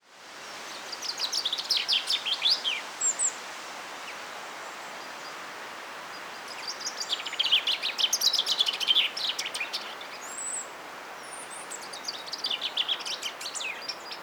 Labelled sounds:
Common Chaffinch (Fringilla coelebs)
- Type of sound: plastic song
- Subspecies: coelebs
- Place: Cordes-sur-Ciel, Tarn, Occitanie, France
- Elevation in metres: 220
- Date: 2017-02-13 08:35